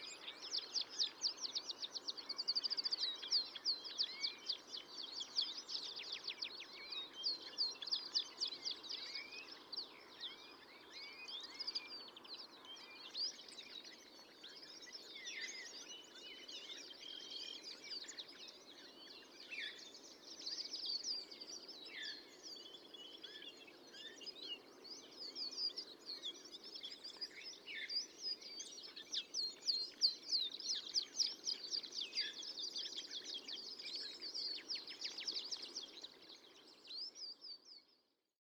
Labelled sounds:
Tenerife Blue Chaffinch (Fringilla teydea)
- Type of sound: call
- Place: Pinar Chio, Tenerife, Canarias, Spain
- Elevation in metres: 1500
- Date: 2016-12-25 13:18
- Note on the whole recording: Same as XC349391